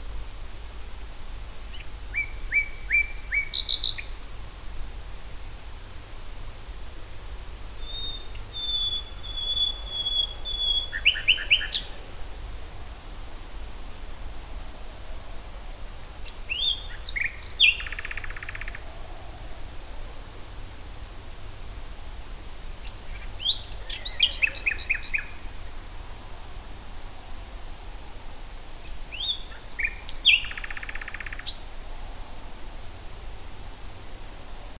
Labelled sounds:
Common Nightingale (Luscinia megarhynchos)
- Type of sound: song